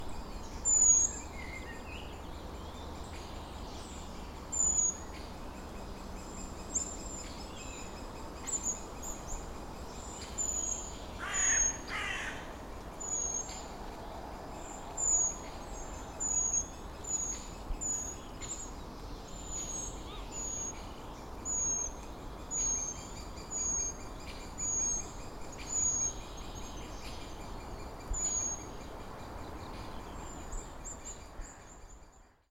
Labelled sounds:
Eurasian Treecreeper (Certhia familiaris)
- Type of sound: call
- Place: Mustavuori, Helsinki, Uusimaa, Finland
- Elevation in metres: 10
- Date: 2018-06-11 06:00
- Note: Sounds from a family